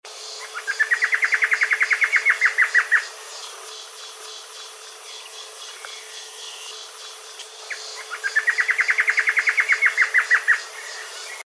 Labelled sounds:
Large-billed Antwren (Herpsilochmus longirostris)
- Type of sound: song
- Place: rio Casca, Chapada dos Guimarães municipaliity, Mato Grosso State, Brazil
- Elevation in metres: 360
- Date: 2009-11-09 09:00